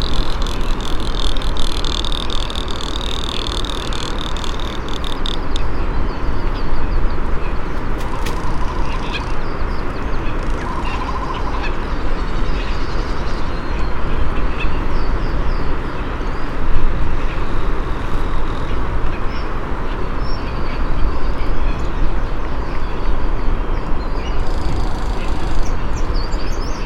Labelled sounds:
Great Frigatebird (Fregata minor)